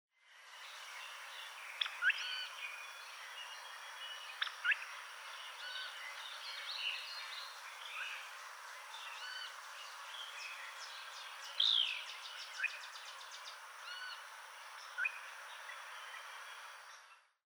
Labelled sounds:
Groove-billed Ani (Crotophaga sulcirostris)
- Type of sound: call
- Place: Santa Ana National Wildlife Refuge, Texas, United States
- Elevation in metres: 30
- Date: 2011-06-25 10:23